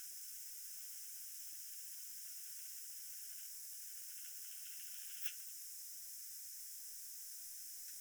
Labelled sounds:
Odontura glabricauda
- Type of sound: calling song
- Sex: male
- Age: adult
- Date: 2007-05-20 23:00
- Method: studio recording
- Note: original filename: ODSP0708.wav, in Gaze-Käseglocke; Mikro-Entfernung 20cm; Tier läuft während Aufnahme umher, unterschiedliche Orientierung zu Mikro